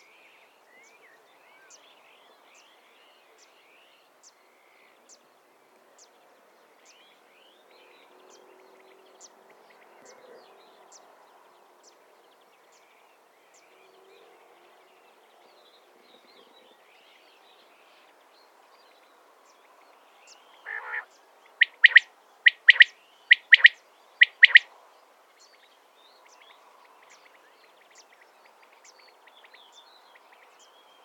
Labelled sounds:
Common Quail (Coturnix coturnix)
- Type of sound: song